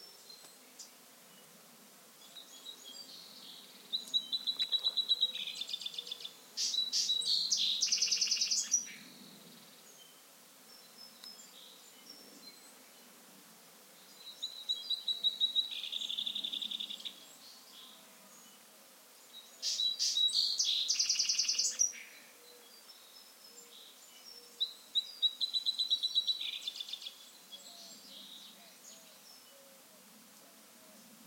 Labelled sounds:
Abert's Towhee (Melozone aberti)
- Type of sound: song